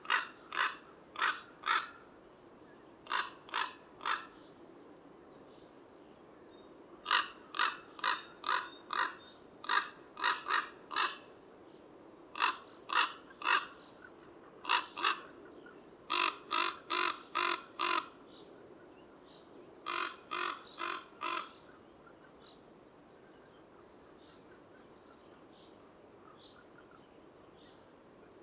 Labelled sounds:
Northern Raven (Corvus corax)